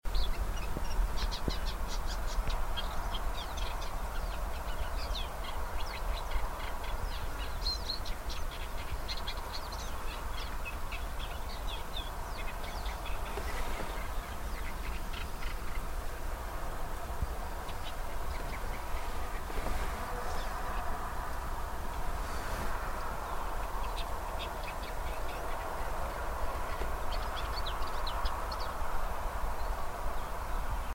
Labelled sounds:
African Reed Warbler (Acrocephalus baeticatus)
- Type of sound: song
- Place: Cradock, Stormberg District, Eastern Cape, South Africa
- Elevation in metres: 1000
- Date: 2016-01-08 08:30